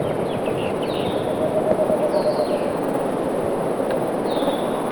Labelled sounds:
Whiskered Screech Owl (Megascops trichopsis)
- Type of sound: song
- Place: Canyon del Sumidero, Chiapas, Mexico
- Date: 2003-04-15 11:30
- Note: ID certainty 90%. (Archiv. tape 167 side B track 33 seq. A)